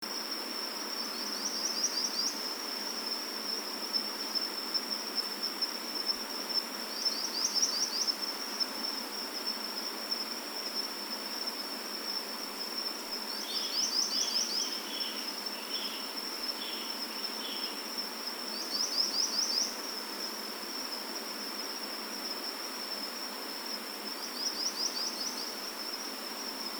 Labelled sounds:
Creamy-bellied Gnatcatcher (Polioptila lactea)
- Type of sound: song
- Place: Monte Alegre, Telêmaco Borba, Paraná, Brazil
- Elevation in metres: 850
- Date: 2014-02-19 07:00
- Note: FCF0875 - Fonoteca Casa da Floresta